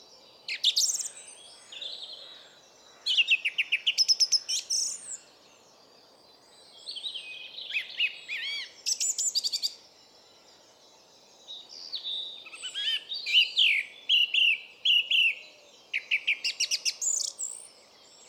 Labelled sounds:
Song Thrush (Turdus philomelos)
- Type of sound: song